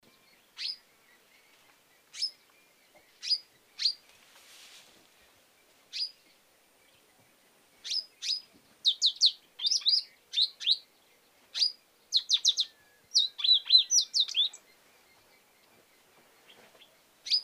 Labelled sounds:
African Pied Wagtail (Motacilla aguimp)
- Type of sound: call, song
- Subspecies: vidua
- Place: Katara Lodge, Kichwamba Escarpment, South of Queen Elizabeth NP, Ankole District, Uganda
- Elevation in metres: 1250
- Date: 2010-06-26 11:50
- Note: 2 birds, probably pair